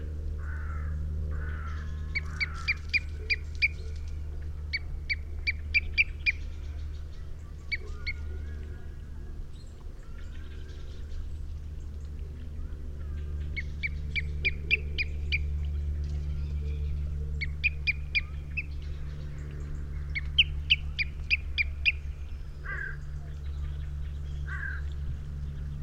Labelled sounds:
Common Redshank (Tringa totanus)
- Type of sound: call